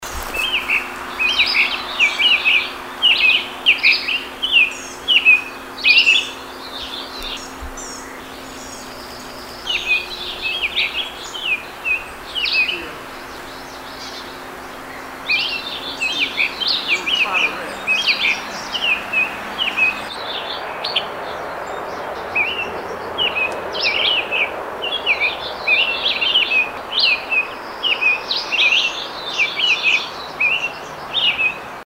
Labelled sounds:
Summer Tanager (Piranga rubra)
- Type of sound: call, song
- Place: Black Oak Ridge Trail, Oak Ridge, Tennessee, United States
- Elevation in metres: 150
- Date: 2012-06-10